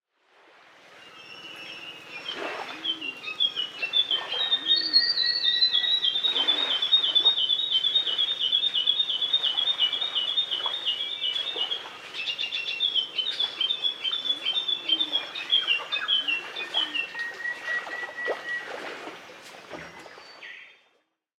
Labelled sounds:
Large-billed Gerygone (Gerygone magnirostris)
- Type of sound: song
- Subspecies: conspicillata
- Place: near Marandan Weser, Batanta, Indonesia
- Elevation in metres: 30
- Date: 2019-08-26 08:30